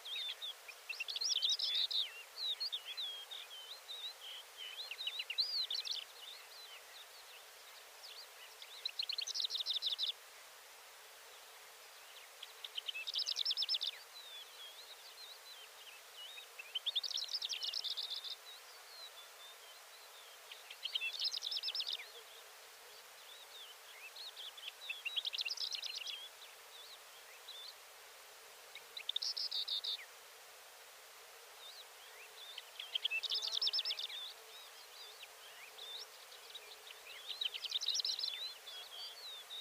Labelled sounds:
Greater Short-toed Lark (Calandrella brachydactyla)
- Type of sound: call